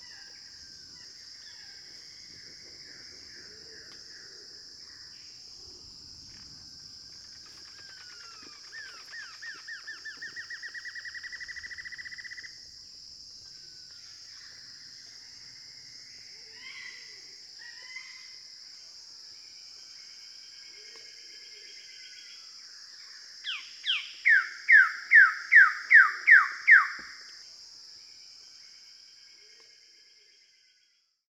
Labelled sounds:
Wilson's Bird-of-paradise (Diphyllodes respublica)
- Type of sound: song